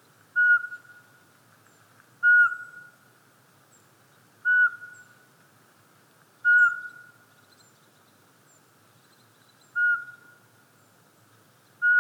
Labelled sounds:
Eurasian Pygmy Owl (Glaucidium passerinum)
- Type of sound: song